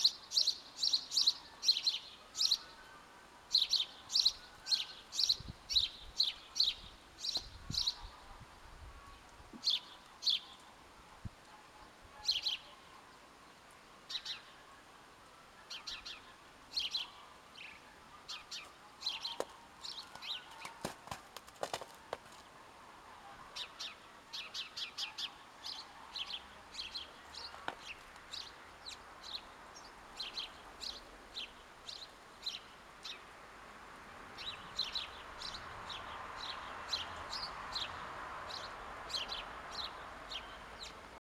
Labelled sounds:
House Sparrow (Passer domesticus)
- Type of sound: song